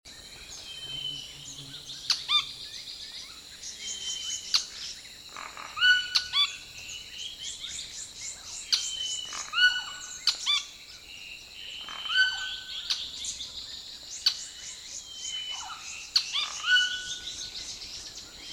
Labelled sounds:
Olive-backed Foliage-gleaner (Automolus infuscatus)
- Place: PNN Chiribiquete, cunaré- Amú, Colombia
- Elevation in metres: 350
- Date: 2001-01-02